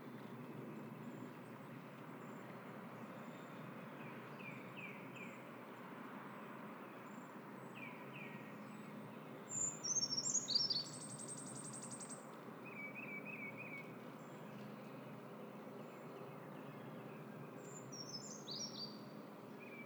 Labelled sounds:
Brown Creeper (Certhia americana)
- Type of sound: song